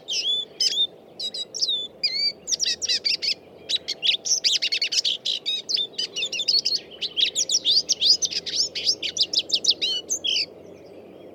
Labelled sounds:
Lesser Goldfinch (Spinus psaltria)
- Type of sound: song